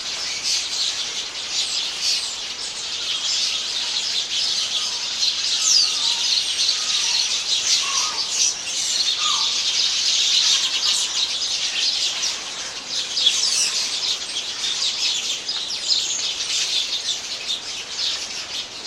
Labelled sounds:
House Sparrow (Passer domesticus)
- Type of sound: call